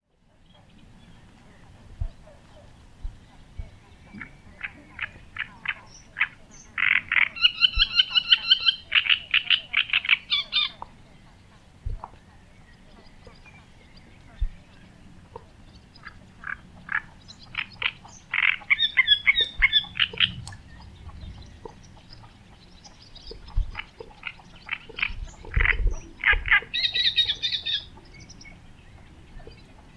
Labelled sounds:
Great Reed Warbler (Acrocephalus arundinaceus)
- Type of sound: song
- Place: Arrondissement du Blanc (near Saint-Michel-en-Brenne), Indre, Centre-Val de Loire, France
- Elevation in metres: 90
- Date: 2022-05-26 21:00